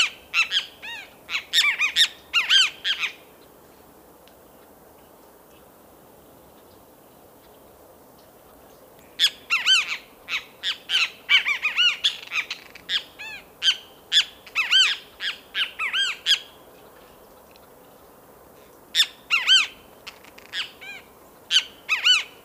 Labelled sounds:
Great Kiskadee (Pitangus sulphuratus)
- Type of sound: call